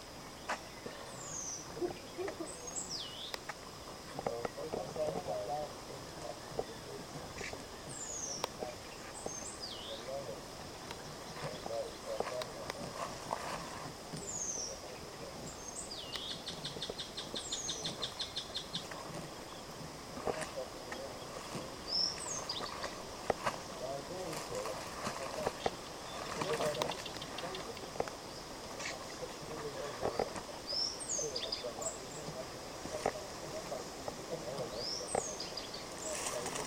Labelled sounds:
Swamp Flycatcher (Muscicapa aquatica)
- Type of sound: song